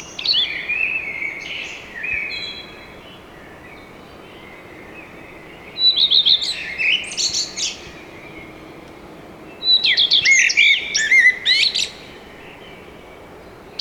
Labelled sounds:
Common Redstart (Phoenicurus phoenicurus)
- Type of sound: song